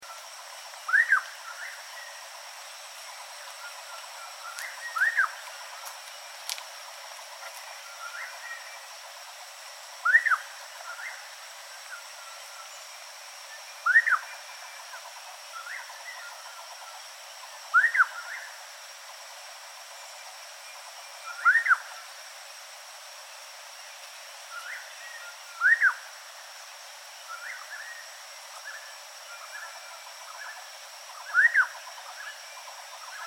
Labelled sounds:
Grey-sided Scimitar Babbler (Erythrogenys swinhoei)
- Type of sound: song
- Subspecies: swinhoei
- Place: Sanjiang, Qiyunshan, Chongyi County, Ganzhou, Jiangxi, China
- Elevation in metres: 650
- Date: 2014-07-21 06:00
- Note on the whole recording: same time and location as XC305064